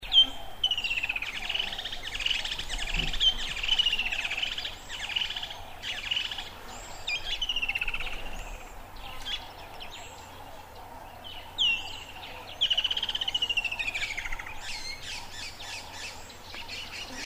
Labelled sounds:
Woodland Kingfisher (Halcyon senegalensis)
- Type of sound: call
- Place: Mashatu Game Reserve, Botswana
- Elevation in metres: 588
- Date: 2009-02-15 18:05